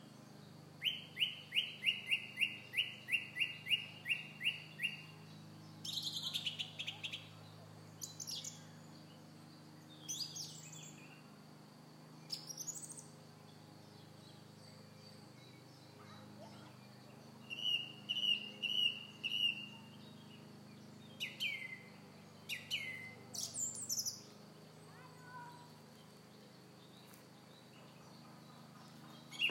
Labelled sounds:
Song Thrush (Turdus philomelos)
- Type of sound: song
- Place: Saint-Cyr-sur-Loire, Indre-et-Loire, Centre-Val de Loire, France
- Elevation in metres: 70
- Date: 2020-05-10 16:00
- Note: Thank you for your help in identifying this song. Best regards, Christophe D